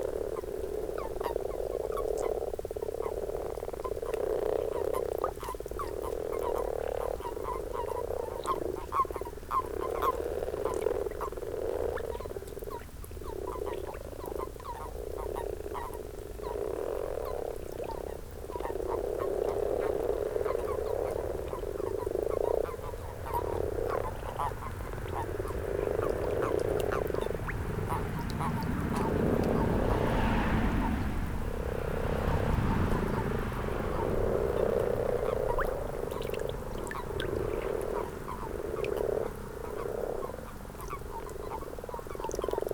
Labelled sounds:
Common Frog (Rana temporaria)
- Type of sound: advertisement call